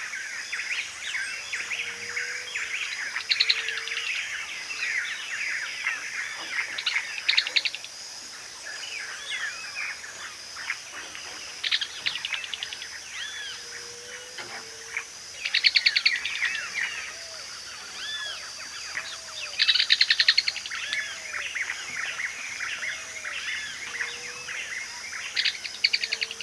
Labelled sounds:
Yellow-chinned Spinetail (Certhiaxis cinnamomeus)
- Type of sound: call
- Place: Barreira do Campo, Rio Araguaia, Santana do Araguaia, Pará, Brazil
- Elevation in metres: 160
- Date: 2004-04-28 7:30
- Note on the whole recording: DCB 470-15